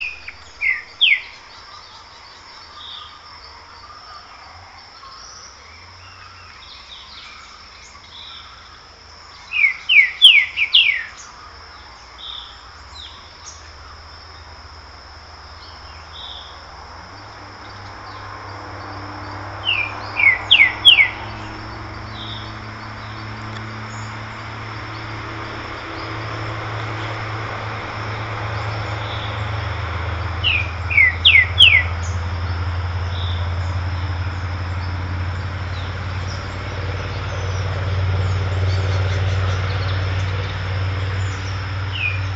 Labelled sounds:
Streaked Saltator (Saltator striatipectus)
- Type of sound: song
- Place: La Soledad Tunnel, 20 km NW Barinitas, Barinas, Venezuela
- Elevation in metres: 1600
- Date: 2011-03-02 09:30